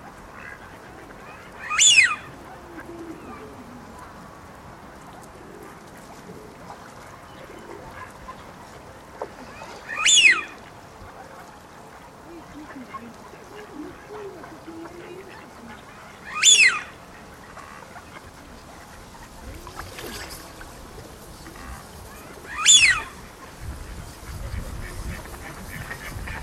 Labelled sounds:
Eurasian Wigeon (Mareca penelope)
- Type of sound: call